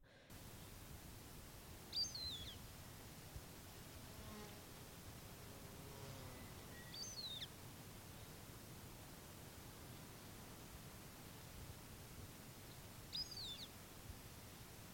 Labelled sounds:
White-rumped Hawk (Parabuteo leucorrhous)
- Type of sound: song
- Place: Nariño, Ricaurte, Reserva Natural La Planada, Al sur de Ricaurte, Colombia
- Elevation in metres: 1800
- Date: 1992-06-21